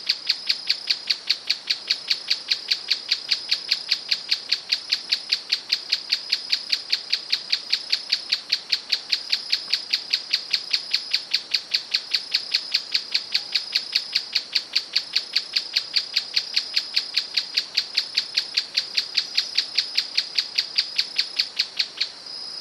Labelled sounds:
Mouse-colored Tapaculo (Scytalopus speluncae)
- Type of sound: song